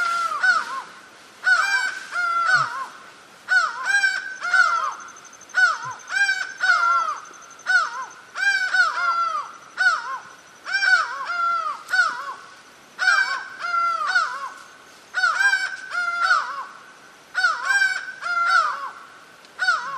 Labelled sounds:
Laughing Falcon (Herpetotheres cachinnans)